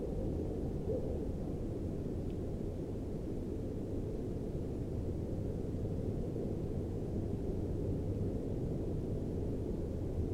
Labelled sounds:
Ural Owl (Strix uralensis)